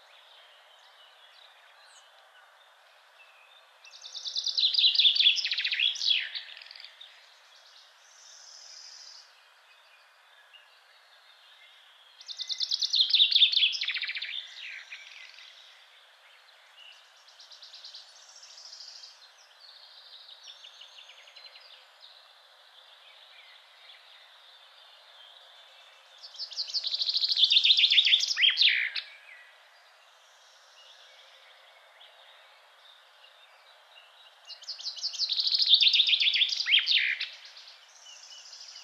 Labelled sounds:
Common Chaffinch (Fringilla coelebs)
- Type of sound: song